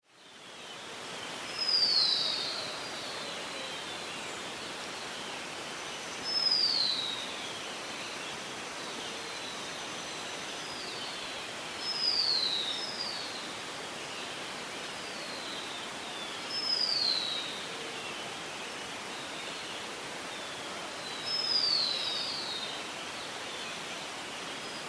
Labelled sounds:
Plumbeous-backed Thrush (Turdus reevei)
- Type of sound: call
- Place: Reserva Natural La Ceiba (Zapotillo - Loja) Balsa Real, Ecuador
- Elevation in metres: 360
- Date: 2015-03-01 07:30